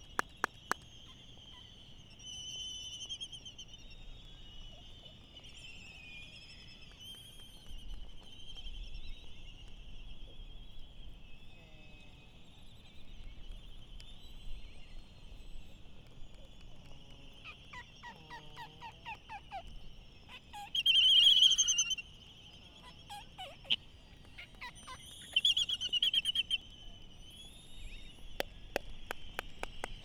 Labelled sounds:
Laysan Albatross (Phoebastria immutabilis)